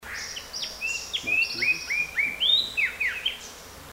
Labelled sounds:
Banded Wren (Thryophilus pleurostictus)
- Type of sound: song
- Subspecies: ravus
- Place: La Ensenada, Costa Rica
- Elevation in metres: 10
- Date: 2014-01-16 09:00